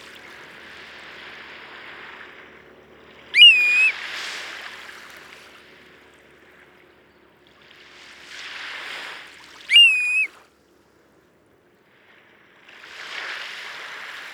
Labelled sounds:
Grey Plover (Pluvialis squatarola)
- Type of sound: call